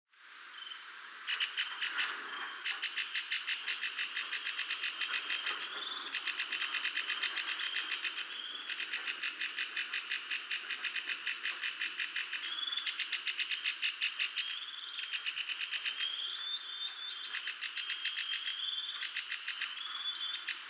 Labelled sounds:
Beautiful Sibia (Heterophasia pulchella)
- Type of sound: call
- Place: Eagle Nest, Lama camp area, Arrunachal Pradesh, India
- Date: 2018-03-30 16:00